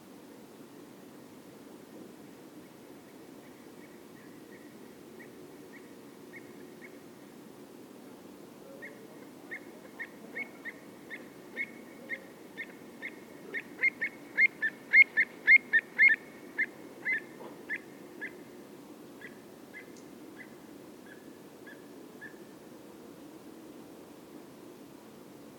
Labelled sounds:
Pied Avocet (Recurvirostra avosetta)
- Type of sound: call, flight call, nocturnal flight call
- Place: Goeree-Overflakkee (near Ooltgensplaat), Goeree-Overflakkee, Zuid-Holland, Netherlands
- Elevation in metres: 0
- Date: 2021-04-12 22:14